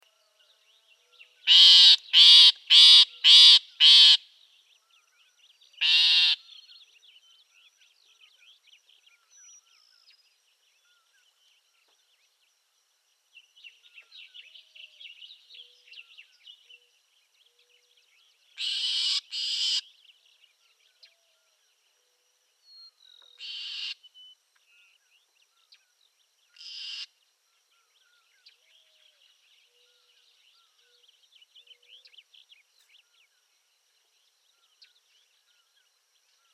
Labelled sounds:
Loggerhead Shrike (Lanius ludovicianus)
- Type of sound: dawn calling
- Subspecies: excubitorides
- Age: adult
- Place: Leslie Canyon National Wildlife Refuge, Cochise County, Arizona, United States
- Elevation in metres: 1400
- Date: 2020-08-07 05:12
- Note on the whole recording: missing only one call series at the start from its entire dawn calling, which came from the same mesquite from which it vocalized at dark the evening before; open mesquite grassland on STL; series of strong calls, also some raspy, shorter calls (e.g., after 0:21 and 2:59); apparently another one in the background at 3:34, of which I was not aware at the time